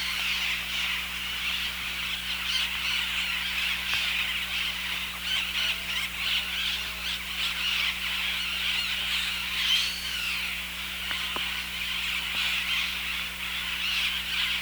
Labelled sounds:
Blue-crowned Parakeet (Thectocercus acuticaudatus)
- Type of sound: flight call